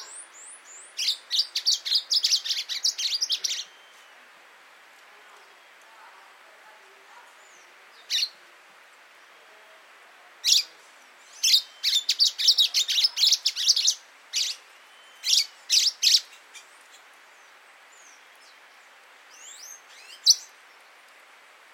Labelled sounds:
Orange-fronted Yellow Finch (Sicalis columbiana)